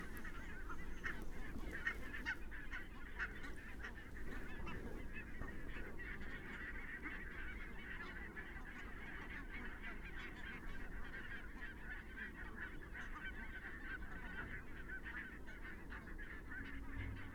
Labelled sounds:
Barnacle Goose (Branta leucopsis)
- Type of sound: call, flight call
- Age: adult
- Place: Caerlaverock WWT, Dumfriesshire, Scotland, United Kingdom
- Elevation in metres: 10
- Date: 2022-01-31 09:10
- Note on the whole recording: Barnacle geese call ... dpa 4060s in parabolic to MixPre3 ... not edited ... background noise ... flock recorded from inside Saltcot merse observatory hide